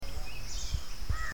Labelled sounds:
Green Warbler (Phylloscopus nitidus)
- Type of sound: call
- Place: Molem National Park, Goa, India
- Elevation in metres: 70
- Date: 2010-01-11
- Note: Split: Bright Green Warbler